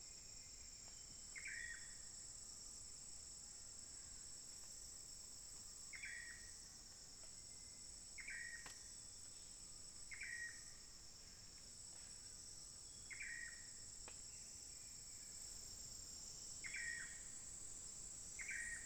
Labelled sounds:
Blue-backed Manakin (Chiroxiphia pareola)
- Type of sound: call